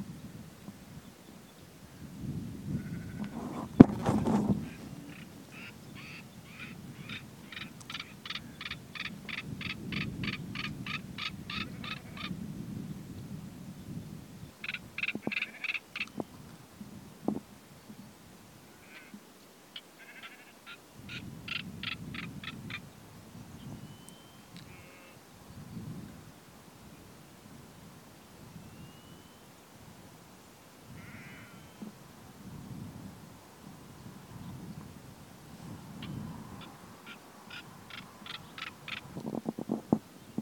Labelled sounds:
Northern Black Korhaan (Afrotis afraoides)
- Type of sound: call